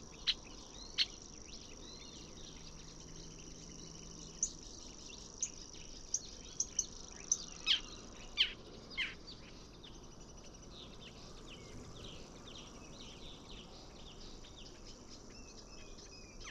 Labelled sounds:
Marsh Warbler (Acrocephalus palustris)